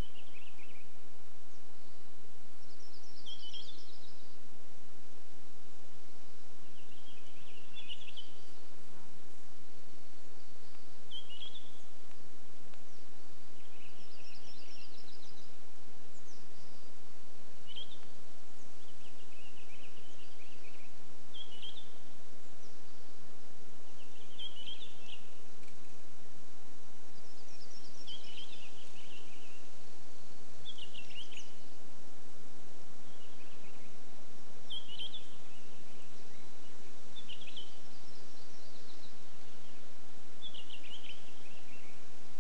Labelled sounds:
Pine Grosbeak (Pinicola enucleator)
- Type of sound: song